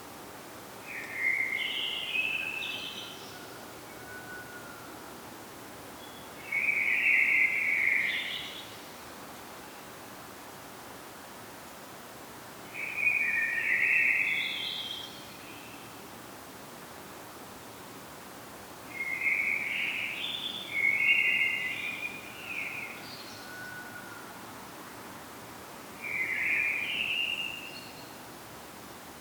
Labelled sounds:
Common Blackbird (Turdus merula)
- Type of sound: song